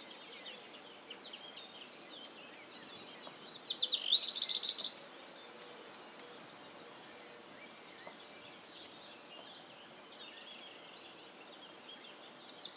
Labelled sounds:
Black Redstart (Phoenicurus ochruros)
- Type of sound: song